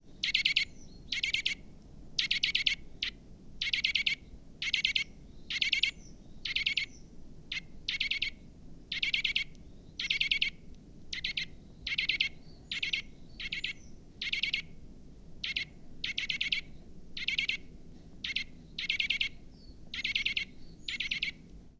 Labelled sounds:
Eurasian Nuthatch (Sitta europaea)
- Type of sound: song
- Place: Kont, Umeå Municipality, Västerbottens län, Sweden
- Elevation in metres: 10
- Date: 2019-02-06 09:00